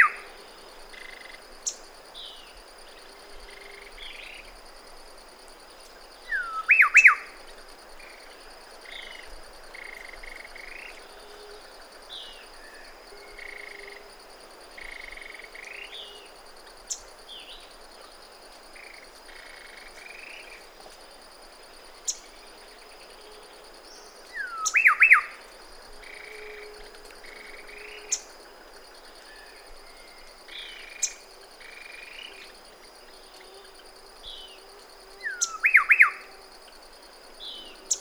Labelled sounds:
Moustached Wren (Pheugopedius genibarbis)
- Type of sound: canto